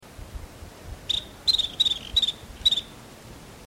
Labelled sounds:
Hangnest Tody-Tyrant (Hemitriccus nidipendulus)
- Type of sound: song
- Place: Boa Nova, BA - dry forest, Brazil
- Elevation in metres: 700
- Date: 2005-10-04 11:00